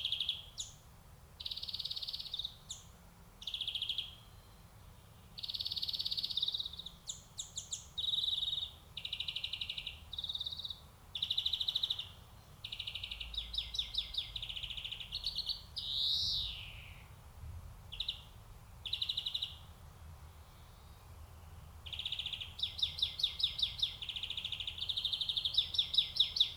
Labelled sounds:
European Greenfinch (Chloris chloris)
- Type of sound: song